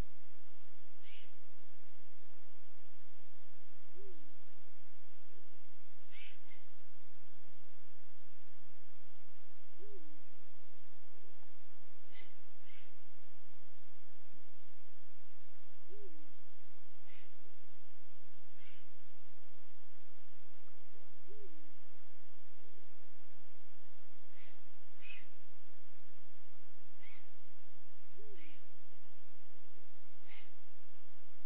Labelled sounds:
Eurasian Eagle-Owl (Bubo bubo)